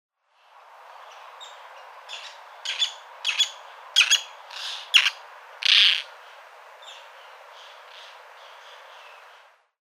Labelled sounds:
Roseate Tern (Sterna dougallii)
- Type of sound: flight call
- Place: Marathon, Monroe, Florida, United States
- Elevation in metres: 0
- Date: 2013-07-04 09:00
- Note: pair flying between buildings